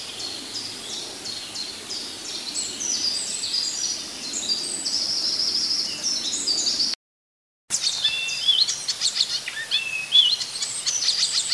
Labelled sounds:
Icterine Warbler (Hippolais icterina)